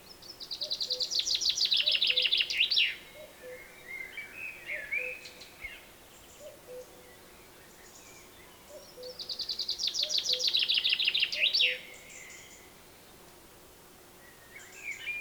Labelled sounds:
Common Chaffinch (Fringilla coelebs)
- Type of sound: song